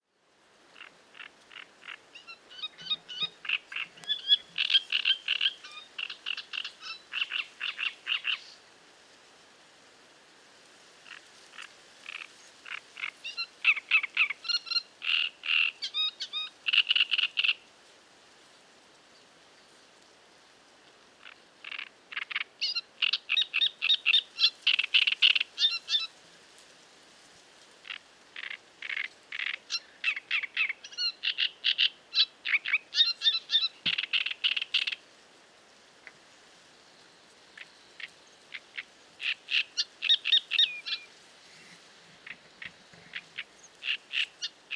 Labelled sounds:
Great Reed Warbler (Acrocephalus arundinaceus)
- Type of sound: song
- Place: Piirumi, Häädemeeste Parish, Pärnu maakond, Estonia
- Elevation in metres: 0
- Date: 2022-06-23 08:00